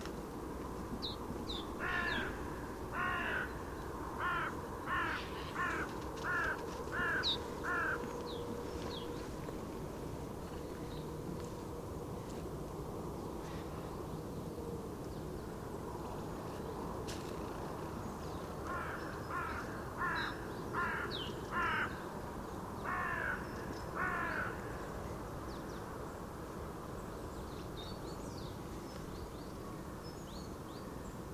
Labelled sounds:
Carrion Crow (Corvus corone)
- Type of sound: call